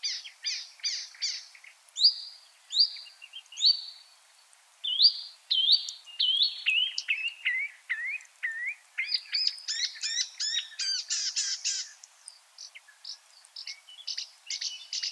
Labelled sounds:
Marsh Warbler (Acrocephalus palustris)
- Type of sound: song